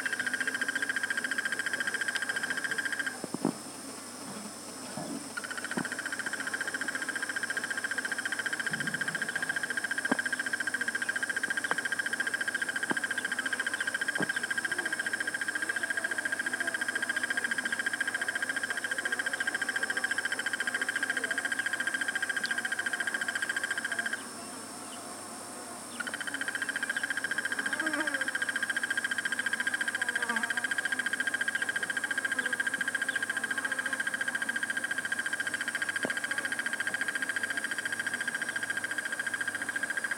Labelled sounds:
Crested Barbet (Trachyphonus vaillantii)
- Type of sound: song